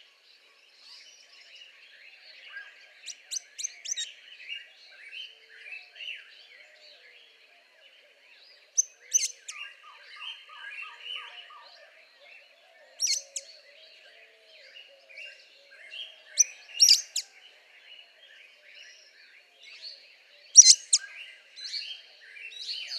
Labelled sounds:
Sulphur-bellied Flycatcher (Myiodynastes luteiventris)
- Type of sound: call